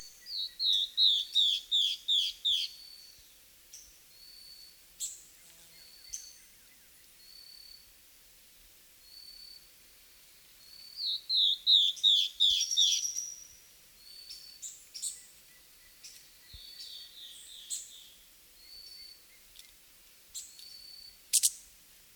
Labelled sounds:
Star-throated Antwren (Rhopias gularis)
- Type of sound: flight call, song
- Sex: female, male
- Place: Doutor Pedrinho, Santa Catarina, Brazil
- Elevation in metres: 500
- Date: 2016-01-21 06:37